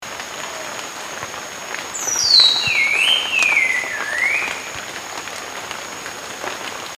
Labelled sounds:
Red-and-black Grosbeak (Periporphyrus erythromelas)
- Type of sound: song
- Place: Atta Canopy Walkway Lodge, Guyana
- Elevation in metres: 90
- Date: 2014-01-30 07:00